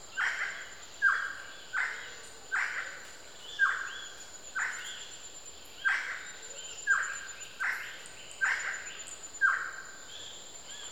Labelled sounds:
Helmeted Friarbird (Philemon buceroides)
- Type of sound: call